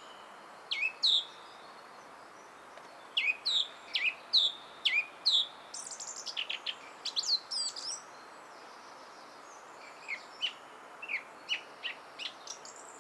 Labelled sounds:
Song Thrush (Turdus philomelos)
- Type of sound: song